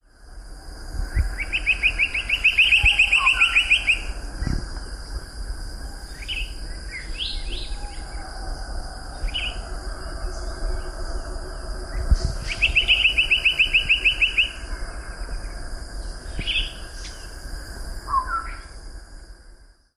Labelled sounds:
Large Woodshrike (Tephrodornis virgatus)
- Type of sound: song
- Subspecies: fretensis
- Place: Kuala Kubu Bharu, Hulu Selangor, Selangor, Malaysia
- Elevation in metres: 950
- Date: 2013-07-24 08:30